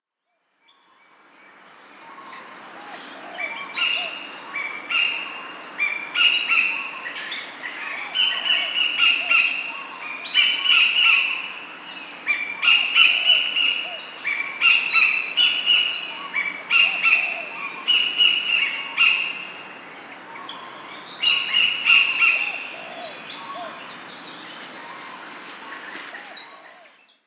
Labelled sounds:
Torresian Kingfisher (Todiramphus sordidus)
- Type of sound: call
- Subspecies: sordidus
- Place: Cairns North, Cairns Regional, Queensland, Australia
- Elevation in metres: 0
- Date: 2017-01-22 07:00